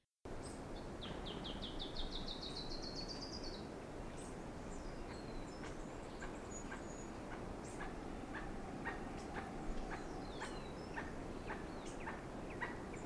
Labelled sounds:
White-throated Toucanet (Aulacorhynchus albivitta)
- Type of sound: song
- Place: SFF Iguaque, Chiquiza, Boyacá, Colombia
- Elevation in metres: 2700
- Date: 1998-07-21